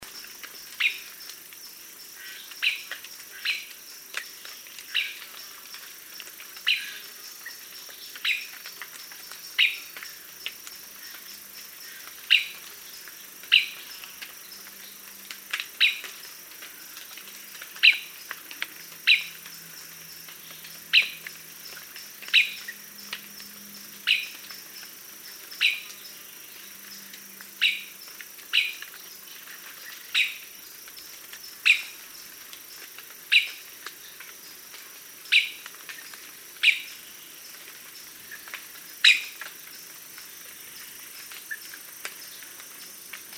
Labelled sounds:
White-shouldered Fire-eye (Pyriglena leucoptera)
- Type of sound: call
- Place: Ubatuba, SP. Folha Seca, Brazil
- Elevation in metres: 10
- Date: 2006-03-12 10:25